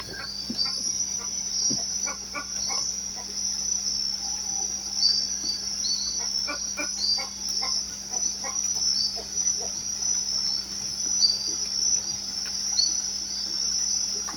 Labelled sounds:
Boat-billed Heron (Cochlearius cochlearius)
- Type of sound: song
- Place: El Valle de Antón, Coclé Province, Panama
- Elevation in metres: 600
- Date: 2022-06-19 02:48